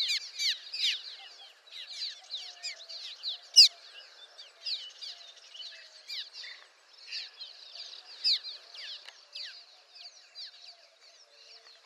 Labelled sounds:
American Cliff Swallow (Petrochelidon pyrrhonota)
- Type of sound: call